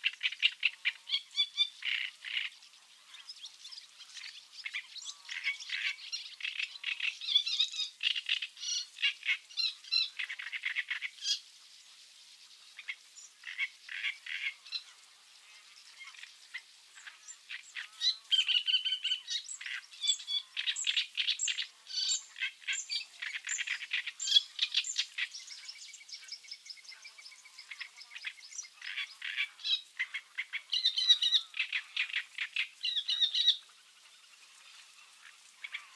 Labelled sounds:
Great Reed Warbler (Acrocephalus arundinaceus)
- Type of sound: song